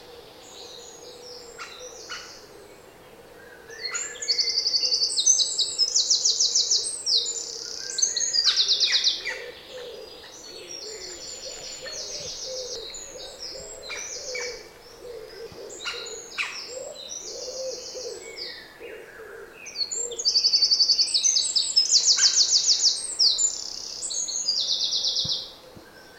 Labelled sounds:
European Green Woodpecker (Picus viridis)
- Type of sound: call